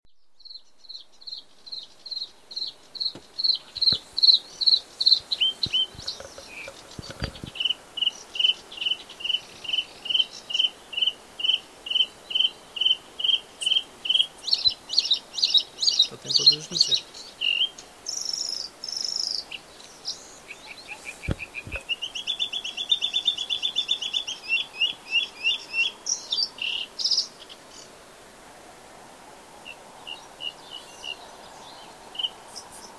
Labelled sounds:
Bluethroat (Luscinia svecica)
- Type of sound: song
- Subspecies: cyanecula
- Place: Mścichy, Biebrza Marshes, Poland
- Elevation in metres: 5
- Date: 2009-04-28 19:00